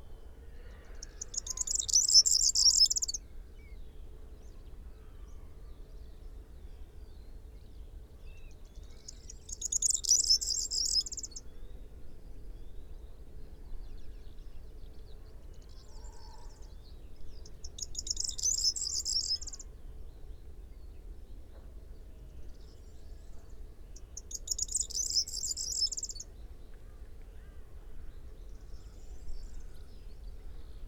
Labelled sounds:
Corn Bunting (Emberiza calandra)
- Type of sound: song